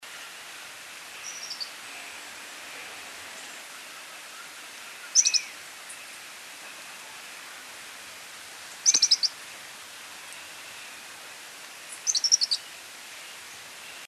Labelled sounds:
Plain-mantled Tit-Spinetail (Leptasthenura aegithaloides)
- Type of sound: call
- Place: Piedra Azul Alto, Puerto Montt, Llanquihue, Los Lagos, Chile
- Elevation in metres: 100
- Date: 2020-02-25 11:00
- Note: DCB 797-14